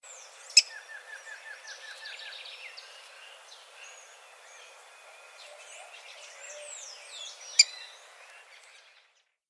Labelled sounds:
Rufous-collared Sparrow (Zonotrichia capensis)
- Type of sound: call
- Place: Itatiaia national Park - Aldeia dos Pássaros, Brazil
- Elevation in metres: 1100
- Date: 2016-08-29 09:30